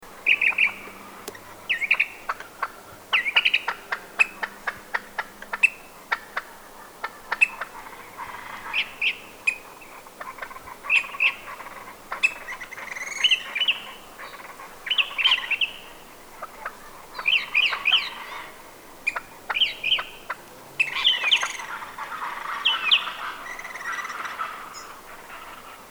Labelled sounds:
Ash-throated Flycatcher (Myiarchus cinerascens)
- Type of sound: call, song
- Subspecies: cinerascens
- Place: Oaxaca: West of Tehuantepec (north of rd), Mexico
- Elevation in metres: 100
- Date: 2015-03-24 08:29